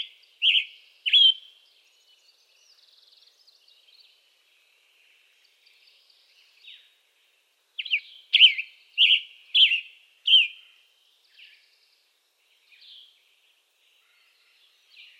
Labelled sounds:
Western Tanager (Piranga ludoviciana)
- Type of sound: dawn song